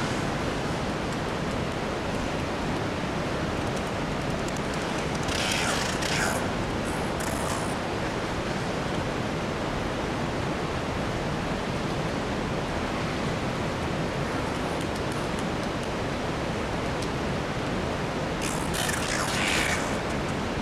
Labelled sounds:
Oilbird (Steatornis caripensis)